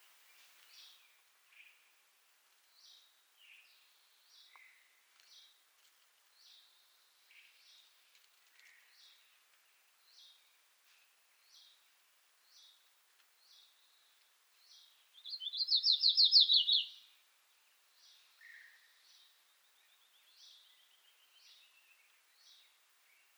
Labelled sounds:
Painted Whitestart (Myioborus pictus)
- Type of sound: song